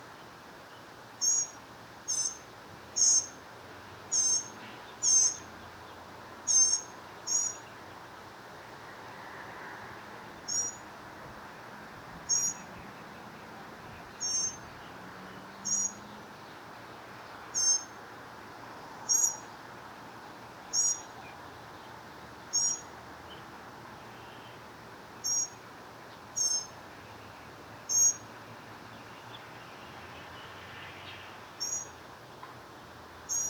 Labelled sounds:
Northern Mockingbird (Mimus polyglottos)
- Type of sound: begging call, call
- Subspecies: polyglottos
- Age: juvenile
- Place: Avon Park, Highlands County, Florida, United States
- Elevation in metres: 50
- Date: 2017-05-19 14:00
- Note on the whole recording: Natural begging calls from two Northern Mockingbird fledglings Recorded using Nokia Lumia 635 with Audio Recorder HiFi app. Edited with Audacity: noise reduction and volume amplification. Suburban backyard, mostly cloudy skies, wind 9-16mph ESE, 34°C